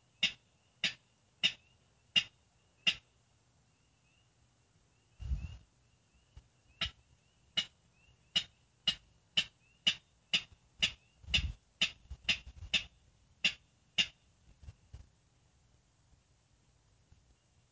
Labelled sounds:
King Rail (Rallus elegans)
- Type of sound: call